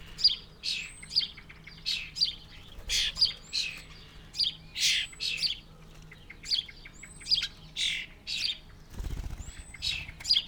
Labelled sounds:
Common Starling (Sturnus vulgaris)